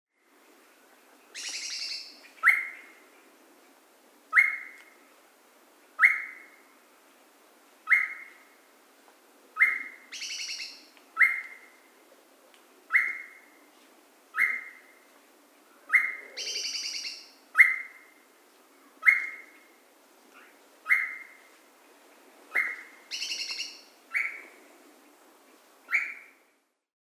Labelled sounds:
Tschudi's Woodcreeper (Xiphorhynchus chunchotambo)
- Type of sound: song
- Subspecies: brevirostris
- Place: Refugio Los Volcanes, Bolivia
- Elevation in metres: 1100
- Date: 2016-09-05 17:30
- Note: Natural song from an unseen bird in midstory of semi-humid foothill forest. Simultaneously recorded by Guy Kirwan